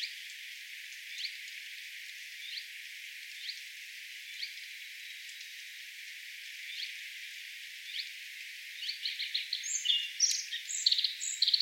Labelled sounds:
Common Redstart (Phoenicurus phoenicurus)
- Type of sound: call, song
- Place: Målselv, Troms, Norway
- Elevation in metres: 170
- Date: 2017-05-18 07:30
- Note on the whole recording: Recording taken in dense wood of Scottish pine. The bird called intesively and after a while it switched the call into a nice and destinct song. The bird stopped singing after only one minute and I did not hear any more of it for the next half hour or so. The bird was singing close to rapids of a big river (Divielva)